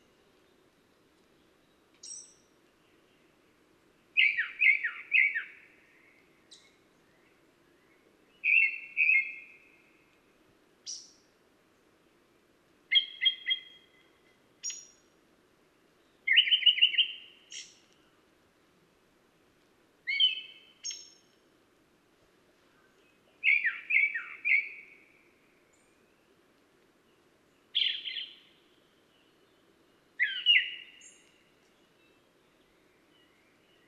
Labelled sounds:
Black Thrush (Turdus infuscatus)
- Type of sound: song